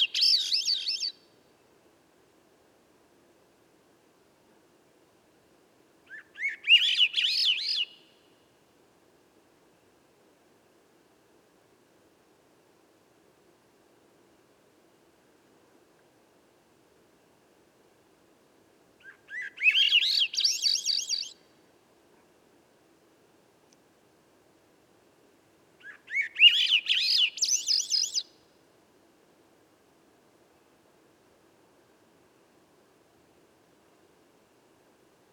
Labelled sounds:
Swainson's Thrush (Catharus ustulatus)
- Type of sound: song